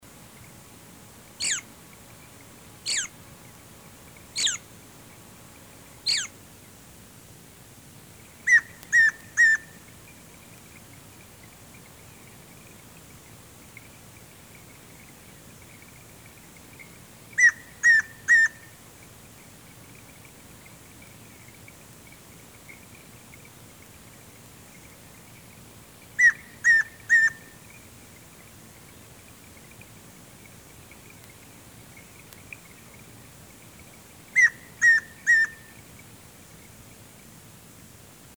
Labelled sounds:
Tawny Antpitta (Grallaria quitensis)
- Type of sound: call, song
- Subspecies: quitensis
- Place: Pichincha: 2 km S San Juan, Volcán Atacazo, Ecuador
- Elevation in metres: 3500
- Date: 1983-10-19